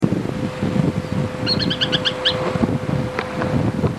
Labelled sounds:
Cinereous Harrier (Circus cinereus)
- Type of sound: alarm call
- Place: Banhado do Maçarico, Rio Grande, Rio Grande do Sul, Brazil
- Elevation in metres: 8
- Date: 2001-02-03